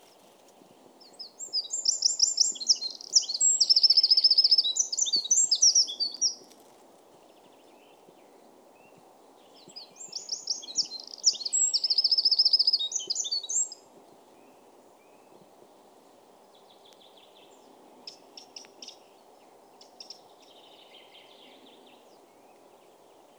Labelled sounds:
Eurasian Wren (Troglodytes troglodytes)
- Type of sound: call, song
- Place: Baggböle, Umeå, Västerbottens län, Sweden
- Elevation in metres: 10
- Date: 2017-04-14 08:00